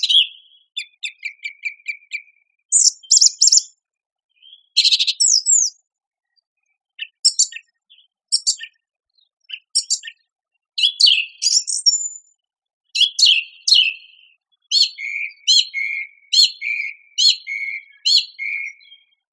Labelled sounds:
Song Thrush (Turdus philomelos)
- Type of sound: song